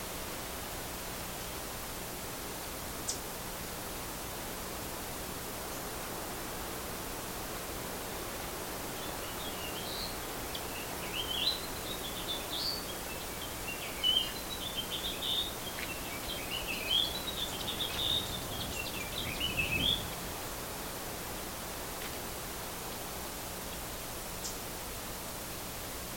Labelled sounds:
Russet-crowned Warbler (Myiothlypis coronata)
- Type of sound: song